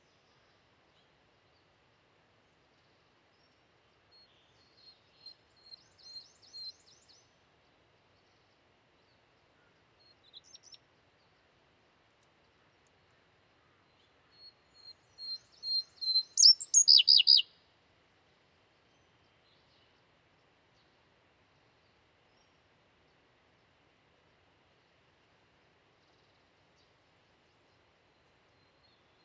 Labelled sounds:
Indian Blue Robin (Larvivora brunnea)
- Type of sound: song